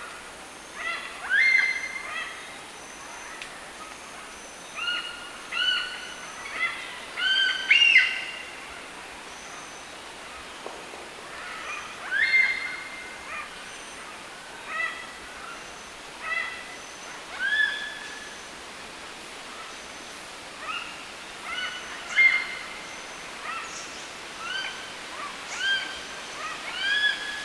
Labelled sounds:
Tickell's Brown Hornbill (Anorrhinus tickelli)
- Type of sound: call